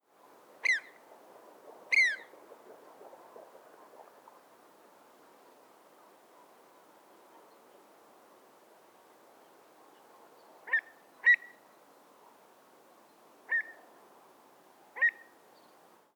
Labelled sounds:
Pied Avocet (Recurvirostra avosetta)
- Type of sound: call
- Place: Arrondissement de Narbonne (near Gruissan), Aude, Occitanie, France
- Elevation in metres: 0
- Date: 2021-08-03 07:30